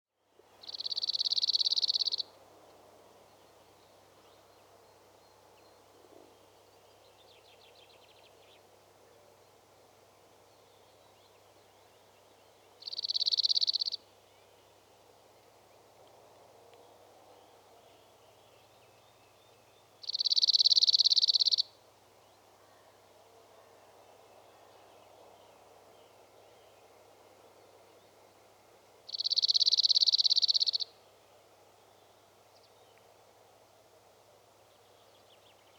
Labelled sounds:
Cirl Bunting (Emberiza cirlus)
- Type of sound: song
- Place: Espéraza, Aude, Occitanie, France
- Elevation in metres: 360
- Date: 2023-03-28 08:15